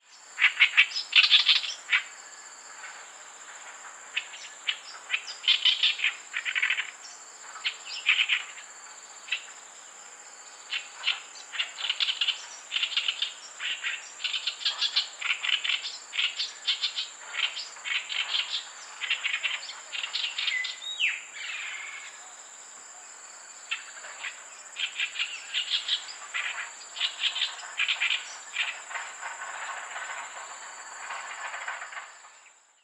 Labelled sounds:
Oriental Reed Warbler (Acrocephalus orientalis)
- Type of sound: song
- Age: adult
- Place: Singapore Kranji Marshes, Singapore
- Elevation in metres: 0
- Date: 2021-04-19 09:00